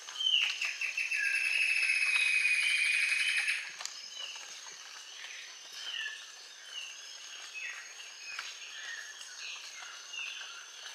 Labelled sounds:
Straight-billed Woodcreeper (Dendroplex picus)